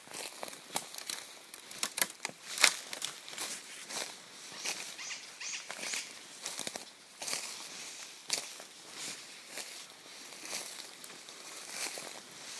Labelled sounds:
Great Grey Owl (Strix nebulosa)
- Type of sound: begging call